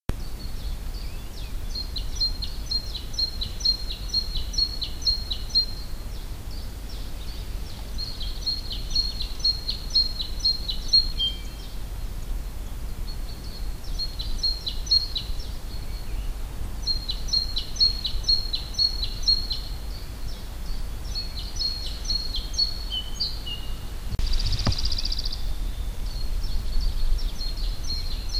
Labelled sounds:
Great Tit (Parus major)
- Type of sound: call, song
- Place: Parentis-en-Born, Landes forest, Aquitaine, France
- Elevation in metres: 40
- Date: 2016-03-21 10:30
- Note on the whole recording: Calls and songs coming from a patch of pines at forest edge, at different levels. Several birds were singing and calling while we were walking on the track close to the pines, probably close to their nesting sites